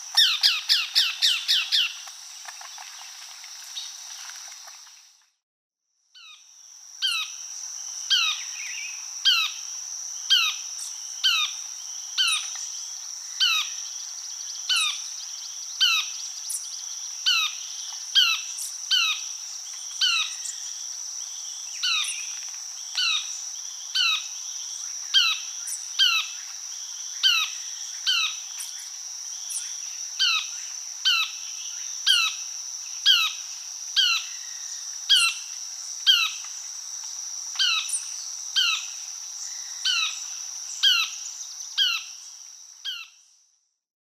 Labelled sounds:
Dusky-chested Flycatcher (Myiozetetes luteiventris)
- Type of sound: call